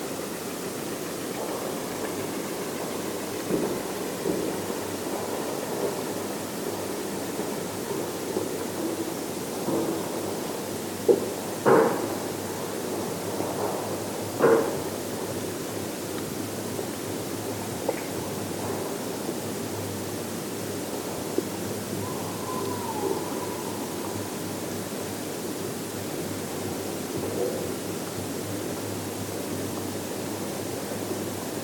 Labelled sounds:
Tawny Owl (Strix aluco)
- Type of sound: song